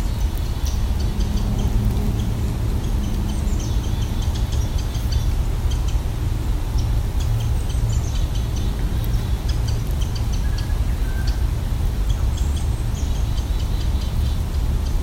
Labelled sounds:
Winter Wren (Troglodytes hiemalis)
- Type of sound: call